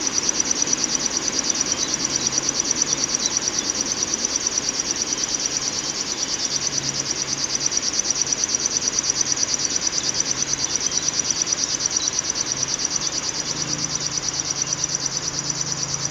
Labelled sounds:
River Warbler (Locustella fluviatilis)
- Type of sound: song